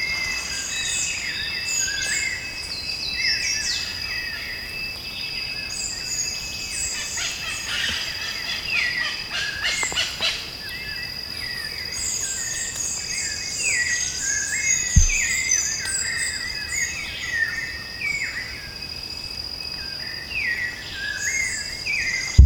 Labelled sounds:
White-necked Thrush (Turdus albicollis)
- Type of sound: song